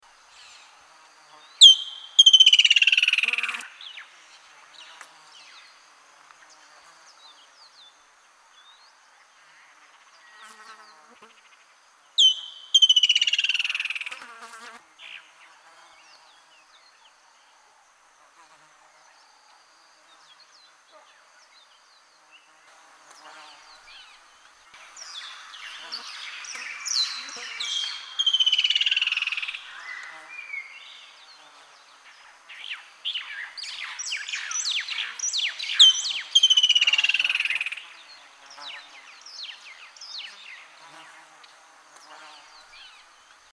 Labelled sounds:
Woodland Kingfisher (Halcyon senegalensis)
- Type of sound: song
- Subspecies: cyanoleuca
- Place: Liwonde NP southern area, Machinga, Southern Region, Malawi
- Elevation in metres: 480
- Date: 2015-12-05 06:58